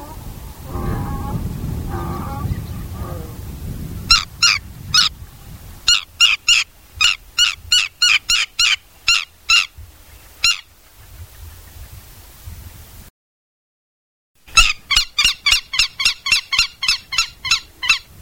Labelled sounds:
Andean Lapwing (Vanellus resplendens)
- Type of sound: alarm call